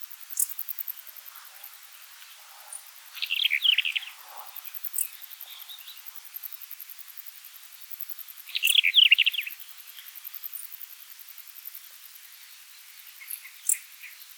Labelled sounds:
Western Black-eared Wheatear (Oenanthe hispanica)
- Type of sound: song
- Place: Aumelas, Hérault, Occitanie, France
- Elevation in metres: 200
- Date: 2017-06-10 09:00